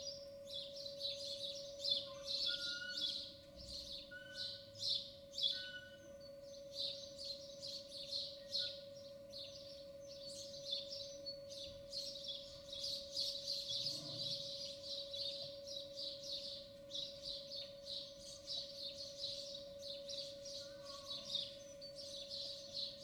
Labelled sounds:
House Sparrow (Passer domesticus)